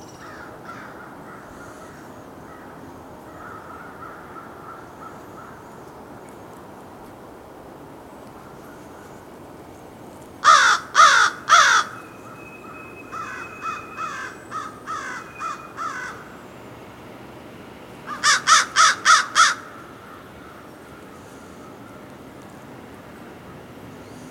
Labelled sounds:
American Crow (Corvus brachyrhynchos)
- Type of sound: call